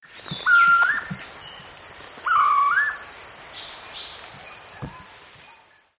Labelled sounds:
Sunda Frogmouth (Batrachostomus cornutus)
- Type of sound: call
- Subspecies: cornutus
- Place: Samunsam Wildlife Sanctuary, Malaysia
- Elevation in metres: 30
- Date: 2018-07-01 06:30